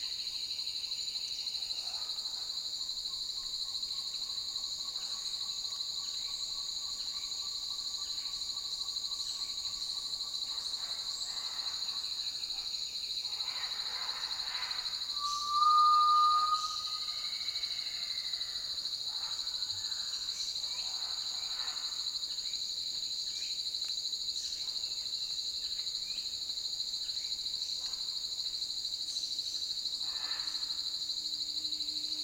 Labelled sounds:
Cinereous Tinamou (Crypturellus cinereus)
- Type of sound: song